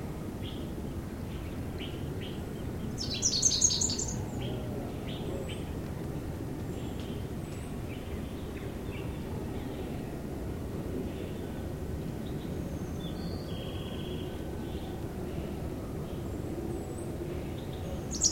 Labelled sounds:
Rufous-crowned Sparrow (Aimophila ruficeps)
- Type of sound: song